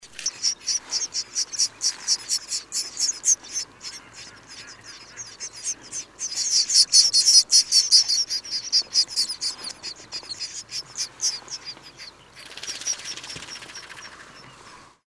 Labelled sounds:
Tibetan Snowfinch (Montifringilla henrici)
- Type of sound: call
- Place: Er La pass, Qinghai, China
- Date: 2019-07-11 12:00
- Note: Begging calls of nestlings from within a crevice, with adult flying off at end